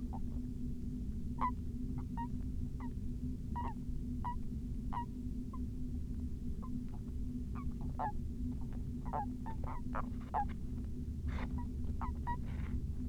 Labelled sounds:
Common Toad (Bufo bufo)
- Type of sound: advertisement call